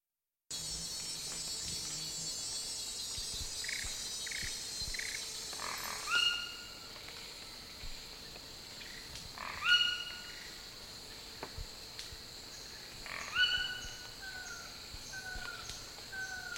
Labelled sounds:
White-throated Toucan (Ramphastos tucanus)
- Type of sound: call, song
- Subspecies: cuvieri
- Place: PNN Chiribiquete, Solano, Caquetá, Colombia
- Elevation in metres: 350
- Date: 2000-01-04